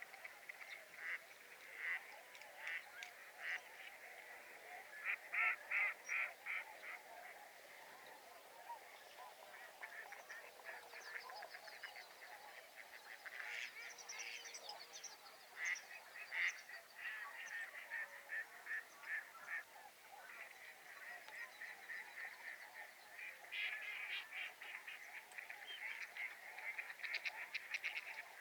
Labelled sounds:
Mallard (Anas platyrhynchos)
- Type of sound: call
- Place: Dongtan Nature Reserve, Chongming Island, Shanghai, China
- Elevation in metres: 0
- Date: 2023-11-27 06:25